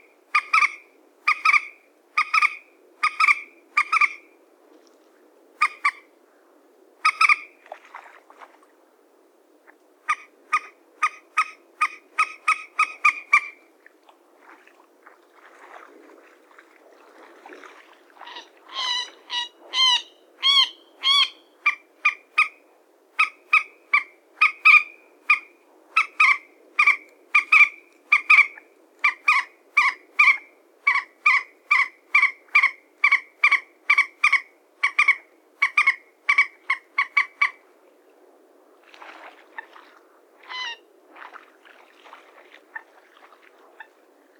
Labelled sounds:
Common Moorhen (Gallinula chloropus)
- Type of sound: call